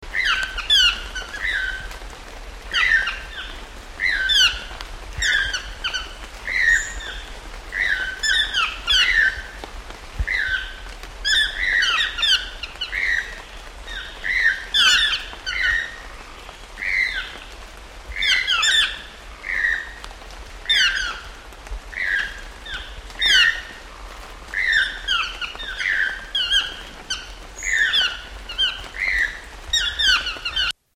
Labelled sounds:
Yellow-throated Toucan (Ramphastos ambiguus)
- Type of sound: call
- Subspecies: swainsonii
- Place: Loma Alta, Guayas, Ecuador
- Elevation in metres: 250
- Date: 2006-07-10 9:00